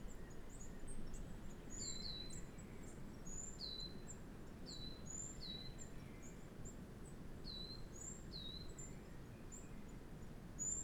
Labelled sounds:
Coal Tit (Periparus ater)
- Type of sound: call